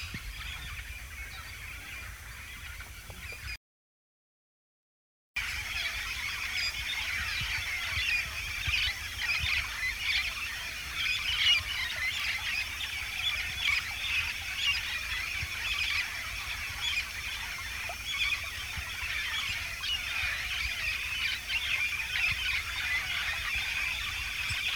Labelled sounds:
Red-lored Amazon (Amazona autumnalis)
- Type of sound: call